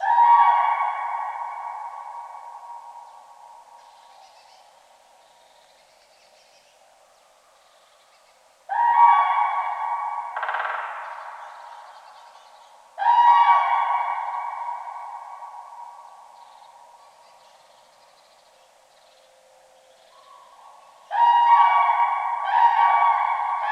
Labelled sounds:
Common Crane (Grus grus)